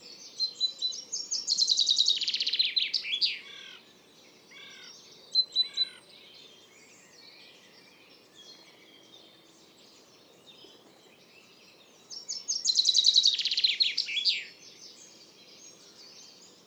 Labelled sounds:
Common Chaffinch (Fringilla coelebs)
- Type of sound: song